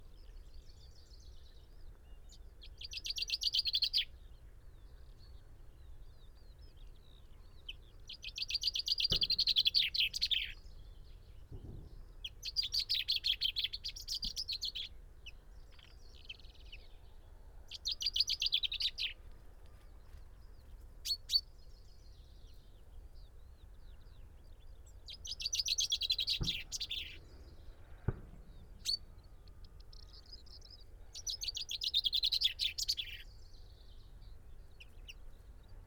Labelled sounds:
Common Chaffinch (Fringilla coelebs)
- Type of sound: song
- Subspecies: coelebs
- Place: Ryedale District, (near Helperthorpe), North Yorkshire, England, United Kingdom
- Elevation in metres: 90
- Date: 2019-02-16 07:34